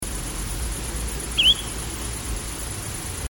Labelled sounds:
Spotted Redshank (Tringa erythropus)
- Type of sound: nocturnal flight call
- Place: Horns Båtvarv, Sweden
- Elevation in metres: 0
- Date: 2022-08-21 00:01